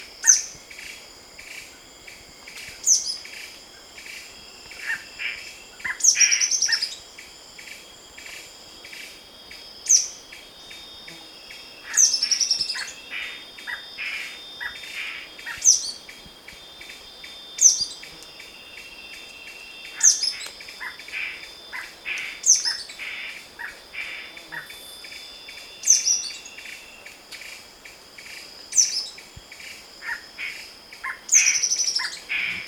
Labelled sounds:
Ornate Stipplethroat (Epinecrophylla ornata)
- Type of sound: call
- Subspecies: hoffmannsi
- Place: Cristalino Jungle Lodge, MT, Brazil
- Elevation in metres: 260
- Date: 2013-09-11 09:00
- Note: Calling from vine tangle